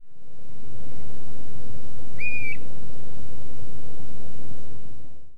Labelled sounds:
European Golden Plover (Pluvialis apricaria)
- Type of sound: nocturnal flight call
- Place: Tacumshane, Wexford, County Wexford, Ireland
- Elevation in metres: 0
- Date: 2021-12-18 02:30